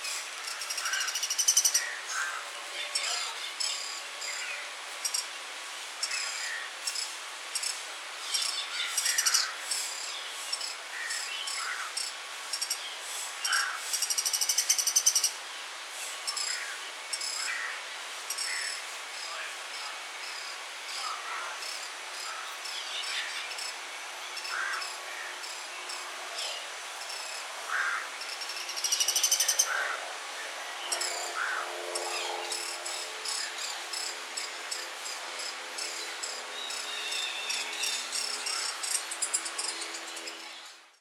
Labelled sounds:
Sunda Pygmy Woodpecker (Yungipicus moluccensis)